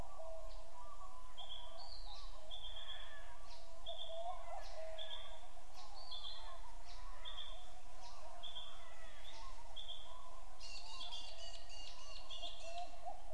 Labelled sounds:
White-throated Honeyeater (Melithreptus albogularis)
- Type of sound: call
- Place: Mardugal, Kakadu, West Arnhem Shire, Northern Territory, Australia
- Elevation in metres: 20
- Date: 2018-05-11 6:50